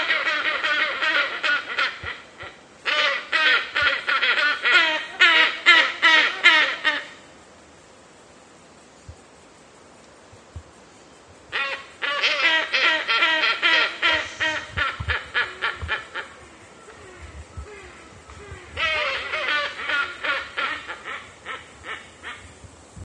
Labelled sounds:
Silvery-cheeked Hornbill (Bycanistes brevis)
- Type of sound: call